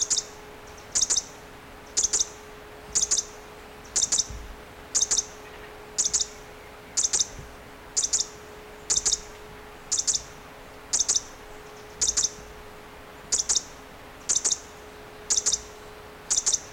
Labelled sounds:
Lesser Violetear (Colibri cyanotus)
- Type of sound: song